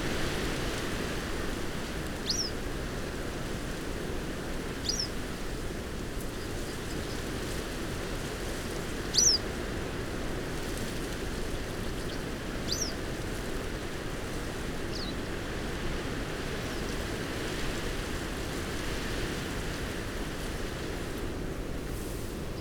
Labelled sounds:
Western Yellow Wagtail (Motacilla flava)